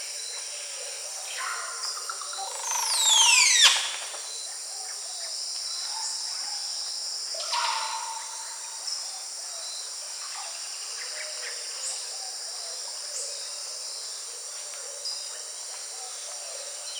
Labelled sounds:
Crested Oropendola (Psarocolius decumanus)
- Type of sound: song
- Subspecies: decumanus
- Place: Sani Lodge, Sucumbíos, Ecuador
- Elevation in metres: 240
- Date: 2019-06-06 11:00